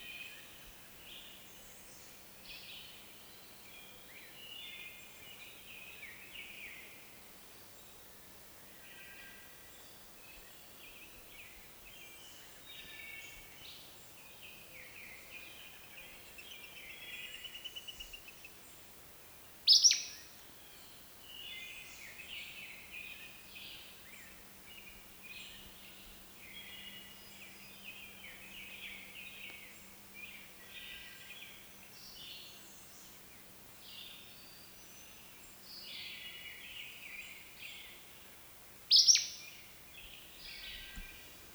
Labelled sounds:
Acadian Flycatcher (Empidonax virescens)
- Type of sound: song